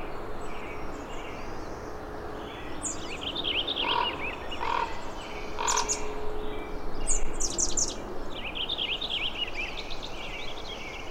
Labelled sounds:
Chestnut-backed Chickadee (Poecile rufescens)
- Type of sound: Recorded on a Marantz PMD661 recorder using a Sennheiser ME66 microphone. playback-used:no